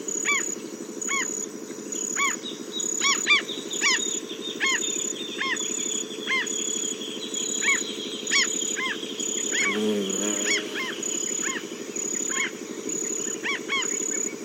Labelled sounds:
Large-billed Tern (Phaetusa simplex)
- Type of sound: call
- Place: Bom Jesus da Lapa, Bahia, Brazil
- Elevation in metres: 420
- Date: 2017-03-28 16:00